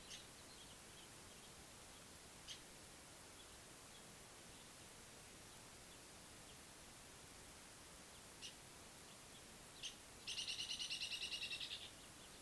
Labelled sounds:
Ladder-backed Woodpecker (Dryobates scalaris)
- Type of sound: call
- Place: Sierra Nevada (near Cantil), Kern County, California, United States
- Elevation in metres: 950
- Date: 2021-05-12 08:00